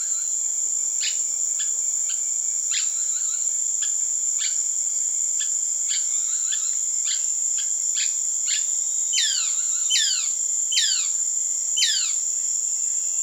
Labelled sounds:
Ochre-bellied Flycatcher (Mionectes oleagineus)
- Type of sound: song
- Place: Reserva Natural Palmarí, Rio Javarí, AM, Brazil
- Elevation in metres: 80
- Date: 2020-11-20 08:00